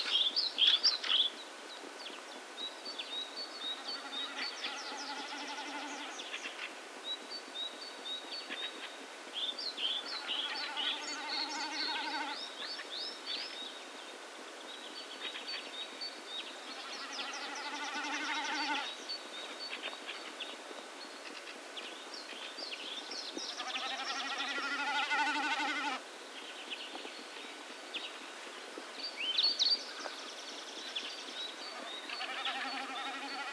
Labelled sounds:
Common Snipe (Gallinago gallinago)
- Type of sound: display flight